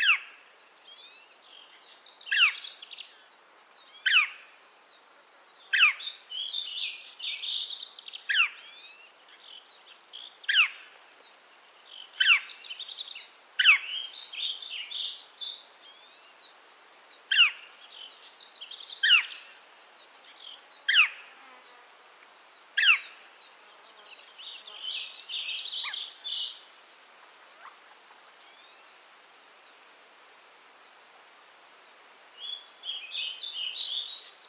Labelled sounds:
Northern Flicker (Colaptes auratus)
- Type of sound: call